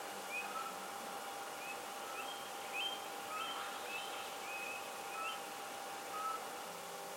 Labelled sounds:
Eurasian Stone-curlew (Burhinus oedicnemus)
- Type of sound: alarm call, call
- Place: Monte, Haute-Corse, Corse, France
- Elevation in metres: 50
- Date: 2020-04-18 22:00
- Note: Son enregistré lors d'une séance nocturne